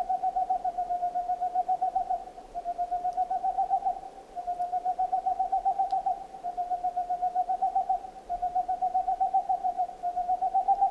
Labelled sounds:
Boreal Owl (Aegolius funereus)